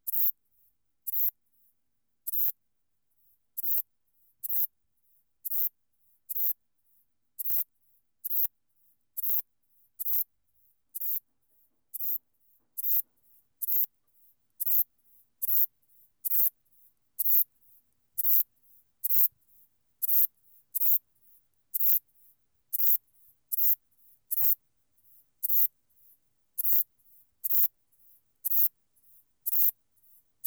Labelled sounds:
Ephippiger diurnus
- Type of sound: calling song